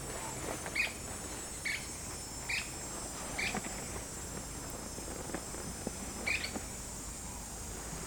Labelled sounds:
Nutting's Flycatcher (Myiarchus nuttingi)
- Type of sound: call
- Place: Astillero Municipal Lodechina, El Jicaro, El Progreso, Guatemala
- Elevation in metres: 340
- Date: 2016-12-10 10:00